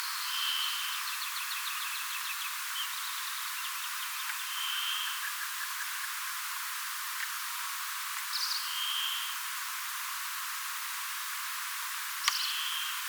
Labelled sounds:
Brambling (Fringilla montifringilla)
- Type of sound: call
- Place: Baikal Ringing Station, Tankhoy, Irkutsk, Russian Federation
- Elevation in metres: 440
- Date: 2018-06-09 08:45